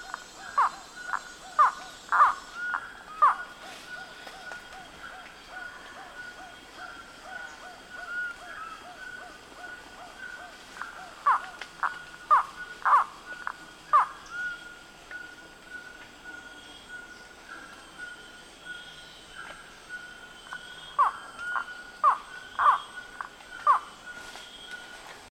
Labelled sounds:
Manu Antbird (Cercomacra manu)
- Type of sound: song